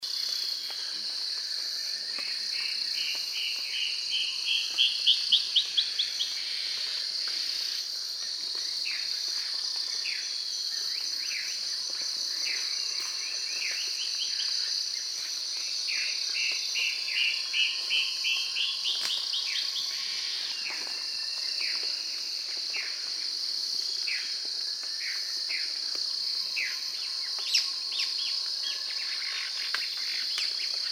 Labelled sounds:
Saturnine Antshrike (Thamnomanes saturninus)
- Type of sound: call, song
- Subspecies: saturninus
- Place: Borba, Amazonas, Brazil
- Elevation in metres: 30
- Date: 2004-08-13 06:43